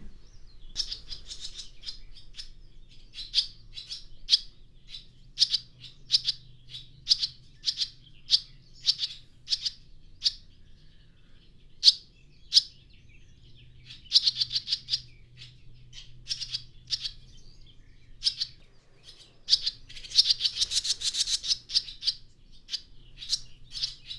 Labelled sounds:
Barn Swallow (Hirundo rustica)